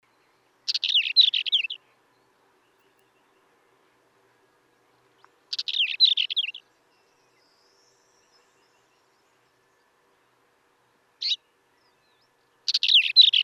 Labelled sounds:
Western Black-eared Wheatear (Oenanthe hispanica)
- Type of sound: song
- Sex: male
- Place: Bellaguarda, Les Garrigues, Catalunya, Spain
- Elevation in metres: 650
- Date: 2018-04-29 08:00